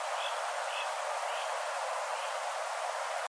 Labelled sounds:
Great Crested Flycatcher (Myiarchus crinitus)
- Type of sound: call
- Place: Dover, Kent County, Delaware, United States
- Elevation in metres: 10
- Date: 2016-06-18 21:00
- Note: Bird calling in the distance picked up when I was recording osprey. Filtered and amplified